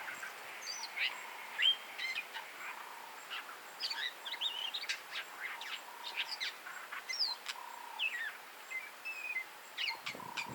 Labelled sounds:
Mocking Cliff Chat (Thamnolaea cinnamomeiventris)